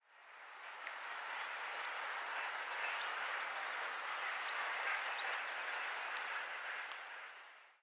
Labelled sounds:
Western Yellow Wagtail (Motacilla flava)
- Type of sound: call
- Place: Norilsk, Norilsk urban okrug, Krasnoyarskiy kray, Russian Federation
- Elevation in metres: 50
- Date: 2018-06-13 05:40